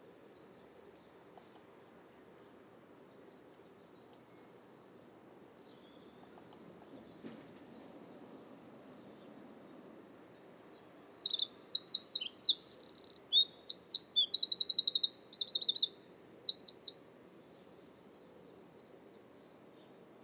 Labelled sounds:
Eurasian Wren (Troglodytes troglodytes)
- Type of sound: song